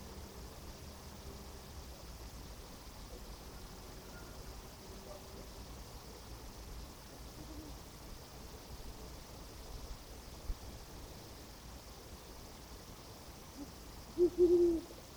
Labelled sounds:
Brown Wood Owl (Strix leptogrammica)
- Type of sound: call